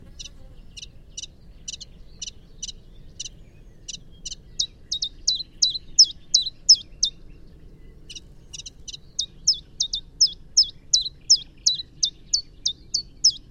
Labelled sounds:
Common Chiffchaff (Phylloscopus collybita)
- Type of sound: song
- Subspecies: collybita
- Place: Frossay, Loire-Atlantique, Pays de la Loire, France
- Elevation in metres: 0
- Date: 2017-06-04 10:00